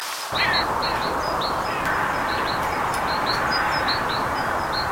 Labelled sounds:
Great Tit (Parus major)
- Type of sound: song
- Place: Wetteraukreis (near Nidda), Darmstadt, Hessen, Germany
- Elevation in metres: 130
- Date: 2016-01-10 11:00
- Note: high pass filter, cut recording